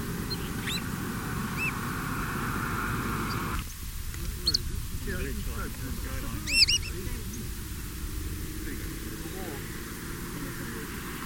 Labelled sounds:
White-rumped Snowfinch (Onychostruthus taczanowskii)